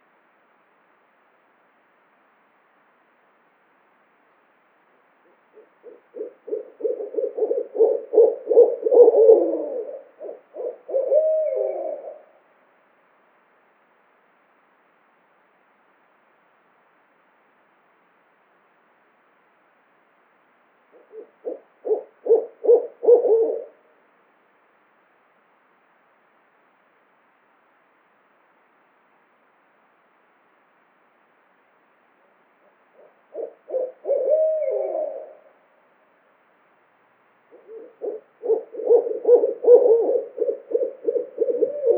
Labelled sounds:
Barred Owl (Strix varia)
- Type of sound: song